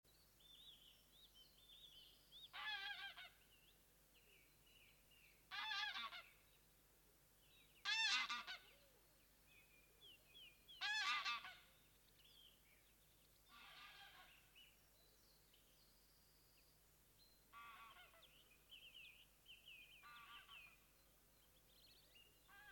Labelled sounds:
Greylag Goose (Anser anser)
- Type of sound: flight call
- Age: adult
- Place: Kinloch, Isle of Rum, Scotland, United Kingdom
- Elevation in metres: 10
- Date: 2021-03-21 06:09